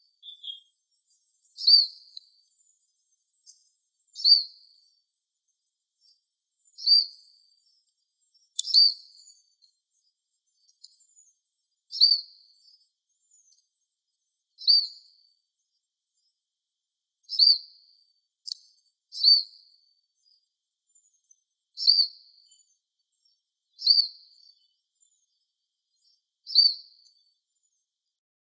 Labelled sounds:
Grey Bush Chat (Saxicola ferreus)
- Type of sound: alarm call
- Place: Dongzhai Nature Reserve, Henan Province, China
- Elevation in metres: 180
- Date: 2012-03-31 15:00
- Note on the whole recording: ran through filter to remove traffic noicse. bird was male, calling from a bush